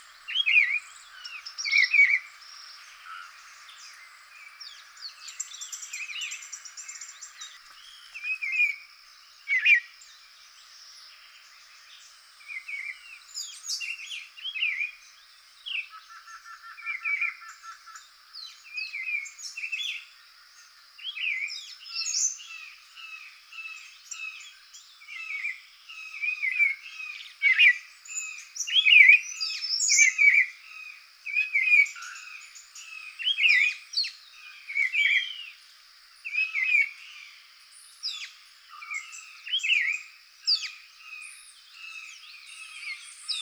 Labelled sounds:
Clay-colored Thrush (Turdus grayi)
- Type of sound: song